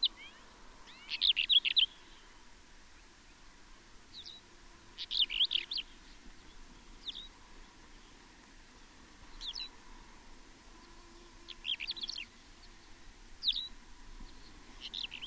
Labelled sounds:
Pied Wheatear (Oenanthe pleschanka)
- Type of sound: song